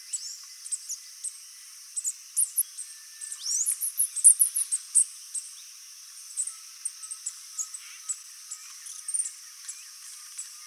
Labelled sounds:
Opal-crowned Tanager (Tangara callophrys)
- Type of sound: song
- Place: Sacha Lodge, Sucumbios, Ecuador
- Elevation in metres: 250
- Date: 2006-08-05 06:55
- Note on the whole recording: Natural calls (visually confirmed). Part of a Tangara flock foraging on Ceiba flowers at about 35m up in tree that houses the wooden platform